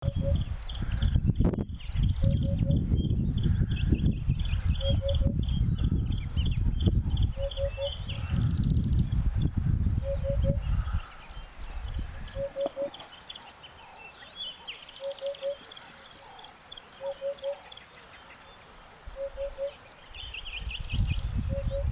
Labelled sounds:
African Hoopoe (Upupa africana)
- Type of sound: call
- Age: adult
- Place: Bush clump, Armika, Wesselsbron, Free State, South Africa
- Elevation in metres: 1300
- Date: 2019-10-24 07:30